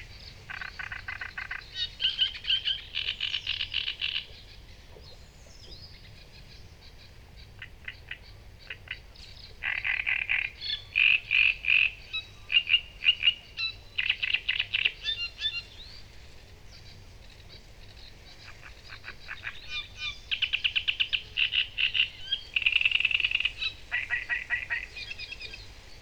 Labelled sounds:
Great Reed Warbler (Acrocephalus arundinaceus)
- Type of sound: song